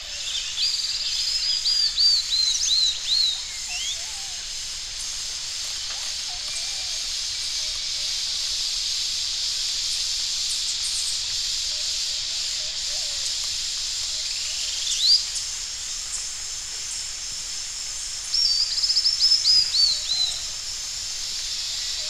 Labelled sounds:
Brown Jacamar (Brachygalba lugubris)
- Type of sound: song
- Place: Gareno Lodge, Napo, Ecuador
- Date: 2006-02-18 16:30
- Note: ID certainty 100%. (Archiv. tape 193 side B track 2 seq. A)